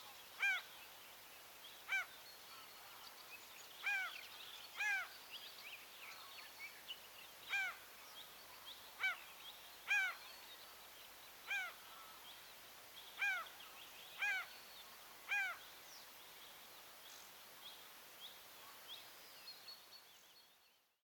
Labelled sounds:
Common Gull (Larus canus)
- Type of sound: alarm call